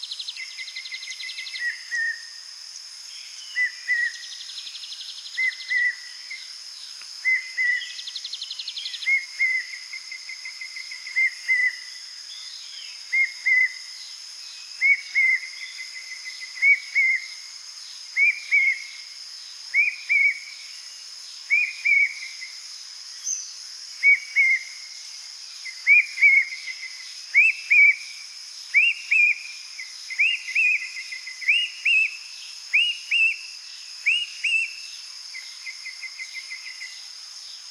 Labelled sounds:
Dark Hawk-Cuckoo (Hierococcyx bocki)
- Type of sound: song